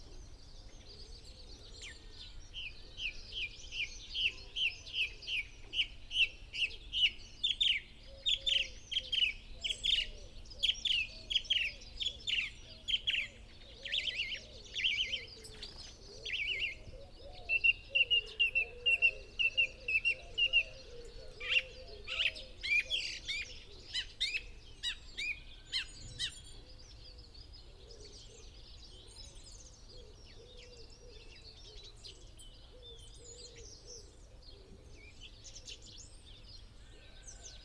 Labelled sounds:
Song Thrush (Turdus philomelos)
- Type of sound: song
- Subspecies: clarkei
- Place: Ryedale District, (near Helperthorpe), North Yorkshire, England, United Kingdom
- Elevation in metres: 80
- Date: 2010-02-23 08:08